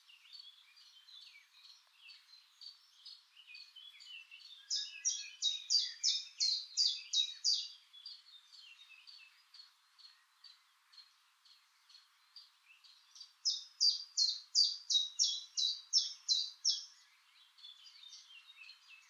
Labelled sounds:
Common Chiffchaff (Phylloscopus collybita)
- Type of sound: song
- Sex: male
- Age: adult
- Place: Oder-Spree (near Storkow (Mark)), Brandenburg, Germany
- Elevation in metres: 40
- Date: 2020-06-27 05:38